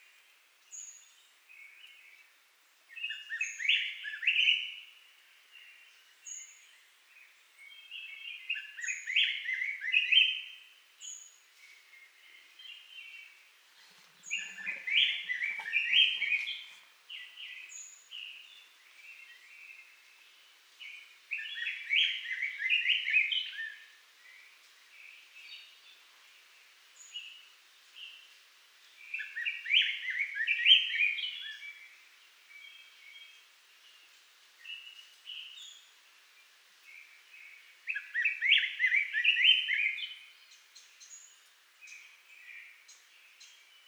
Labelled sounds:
Yellow Grosbeak (Pheucticus chrysopeplus)
- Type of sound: song